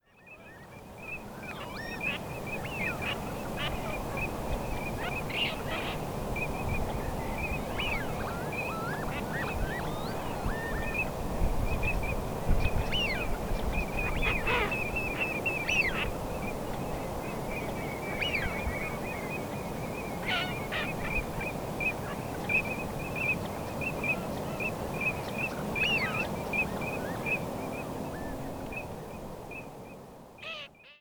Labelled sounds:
Northern Shoveler (Spatula clypeata)
- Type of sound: song
- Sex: male
- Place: Viikki-Vanhankaupunginlahti, Helsinki, Uusimaa, Finland
- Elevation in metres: 0
- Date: 2020-04-15 04:30
- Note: In the background behind Teals and Wigeons